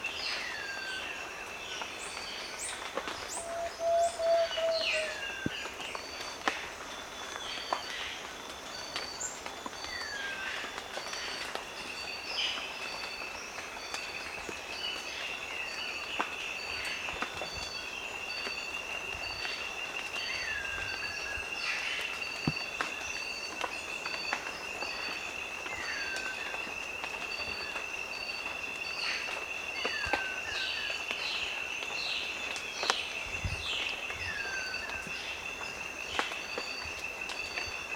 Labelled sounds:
Thrush-like Antpitta (Myrmothera campanisona)